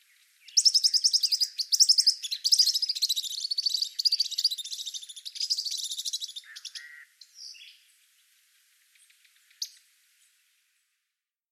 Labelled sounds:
Snowy-throated Kingbird (Tyrannus niveigularis)
- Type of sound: call
- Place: Zapotillo (near relleno sanitario), Loja, Ecuador
- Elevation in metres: 300
- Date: 2015-01-20 08:00